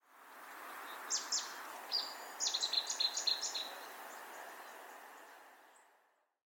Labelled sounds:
Cetti's Warbler (Cettia cetti)
- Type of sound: song
- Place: Estuário do Âncora, Caminha, Viana do Castelo, Portugal
- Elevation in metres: 0
- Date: 2021-11-13 12:30